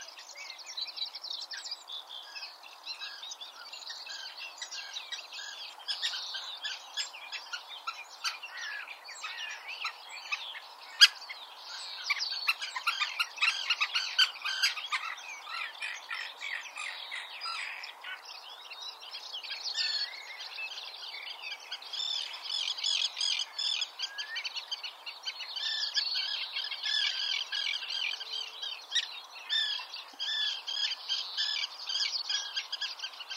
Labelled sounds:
Common Tern (Sterna hirundo)